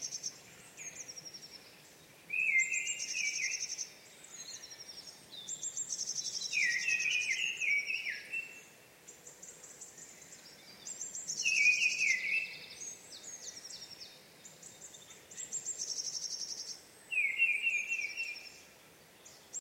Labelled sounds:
Mistle Thrush (Turdus viscivorus)
- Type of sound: song